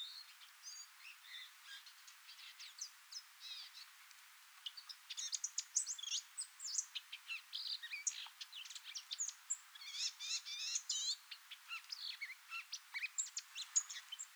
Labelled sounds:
Blue-grey Gnatcatcher (Polioptila caerulea)